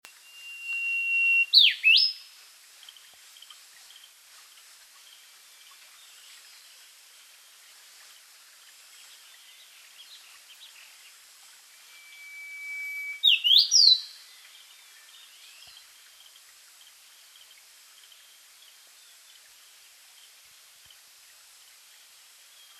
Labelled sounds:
Brown-flanked Bush Warbler (Horornis fortipes)
- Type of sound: song
- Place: Jixian, Qinlin mountains, Shaanxi province, China
- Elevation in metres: 1000
- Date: 2006-07-02 10:00